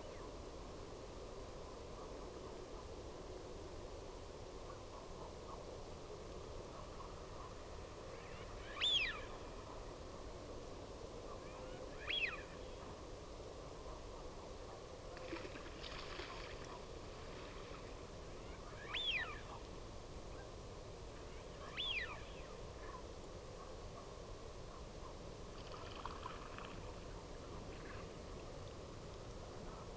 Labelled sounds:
Eurasian Wigeon (Mareca penelope)
- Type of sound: call